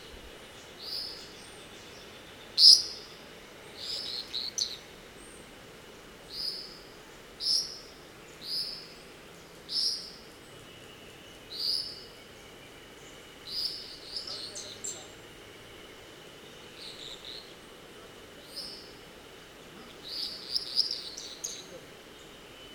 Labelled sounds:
Yellow-olive Flatbill (Tolmomyias sulphurescens)